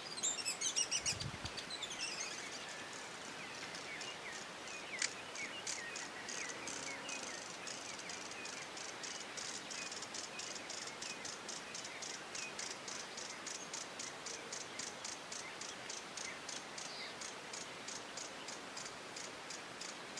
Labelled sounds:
Amazilia Hummingbird (Amazilis amazilia)